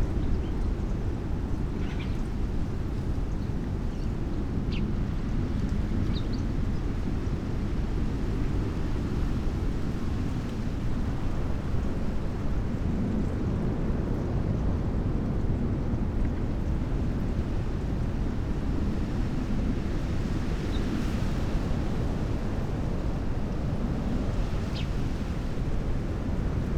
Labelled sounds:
Eurasian Tree Sparrow (Passer montanus)